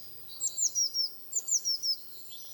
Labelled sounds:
Eurasian Blue Tit (Cyanistes caeruleus)
- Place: Beijumerbos, Groningen, Groningen, Netherlands
- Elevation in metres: 0
- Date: 2021-02-06 12:00